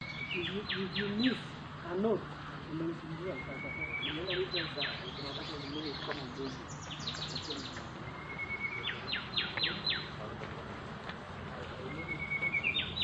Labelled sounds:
Grey-capped Warbler (Eminia lepida)
- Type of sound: song
- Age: adult
- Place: National Museums of Kenya, Nairobi, Kenya
- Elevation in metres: 1700
- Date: 2021-09-15 8:51